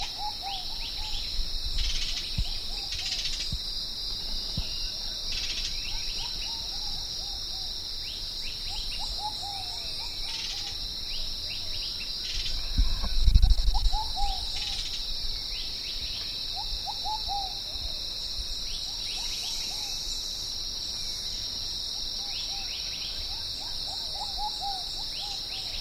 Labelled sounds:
Ruddy Pigeon (Patagioenas subvinacea)
- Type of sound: song
- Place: Otanche, Boyacá, Otanche, La Ye, Serranía de las Quinchas, Colombia
- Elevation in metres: 1450
- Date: 2006-01-07 7:10